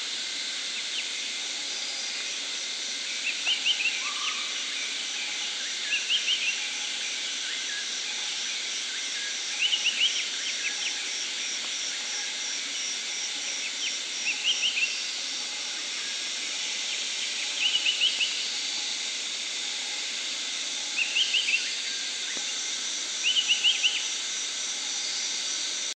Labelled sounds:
Bornean Bulbul (Rubigula montis)
- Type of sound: call